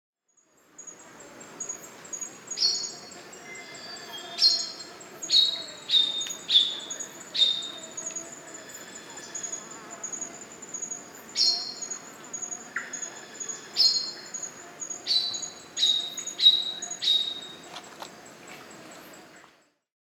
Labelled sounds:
Yellow-bellied Longbill (Toxorhamphus novaeguineae)
- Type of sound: call
- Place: near Marandan Weser, Batanta, Indonesia
- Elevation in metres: 30
- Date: 2019-08-26 08:00